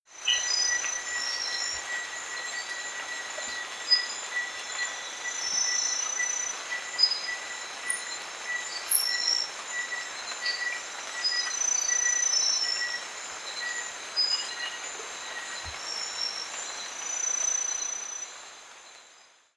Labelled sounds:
Rusty Tinamou (Crypturellus brevirostris)
- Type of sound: song
- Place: Kourou, piste de la Montagne Plomb, French Guiana
- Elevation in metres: 10
- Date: 2020-01-12 06:00
- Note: One spontaneous isolated song